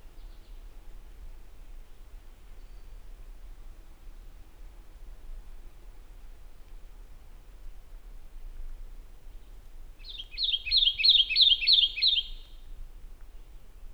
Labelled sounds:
Kentucky Warbler (Geothlypis formosa)
- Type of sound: song